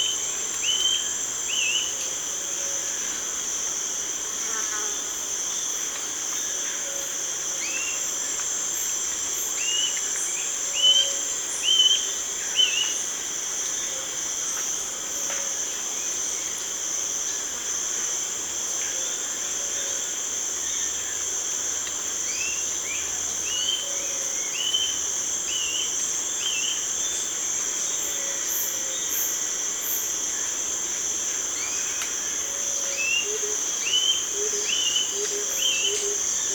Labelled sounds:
Grey-crowned Flatbill (Tolmomyias poliocephalus)
- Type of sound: song